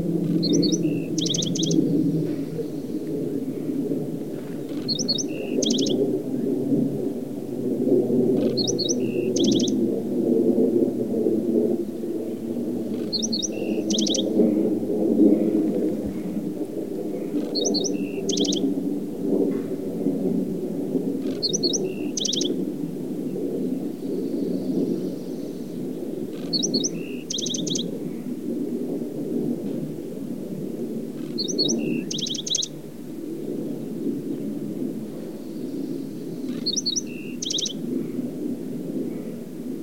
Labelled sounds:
Black-throated Sparrow (Amphispiza bilineata)
- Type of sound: song